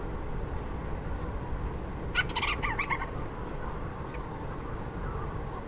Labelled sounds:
Leach's Storm Petrel (Hydrobates leucorhous)
- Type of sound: nocturnal flight call, song
- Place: Skellig Michael, County Kerry, Ireland
- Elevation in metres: 100
- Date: 2021-07-29 00:00